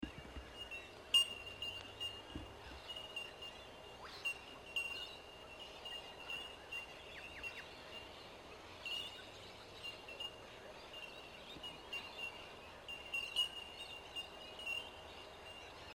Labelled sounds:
Bell Miner (Manorina melanophrys)
- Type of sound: call
- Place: Pambula Beach, New South Wales, Australia
- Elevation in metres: 10
- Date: 2014-01-16 08:00
- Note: Birds calling from tall trees around a wetland